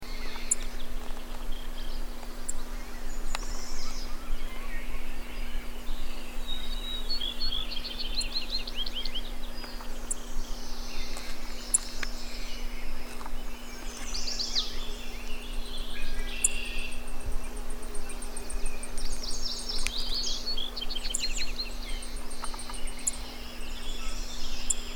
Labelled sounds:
Chipping Sparrow (Spizella passerina)
- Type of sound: call
- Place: 3 km south of Fishing Lake, SK, Canada
- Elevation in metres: 3
- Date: 2013-06-21 17:55
- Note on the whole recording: perched adult Recorded on a Marantz PMD661 recorder using a Sennheiser ME66 microphone